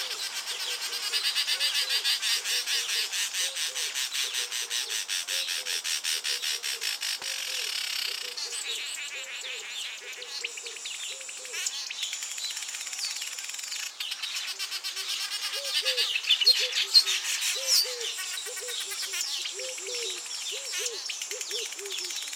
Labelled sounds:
Cape Weaver (Ploceus capensis)